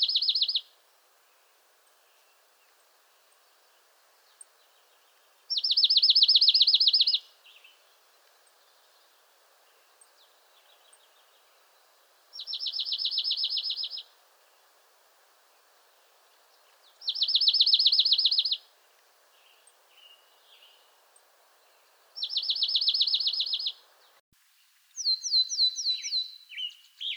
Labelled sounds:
Dark-eyed Junco (Junco hyemalis)
- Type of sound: song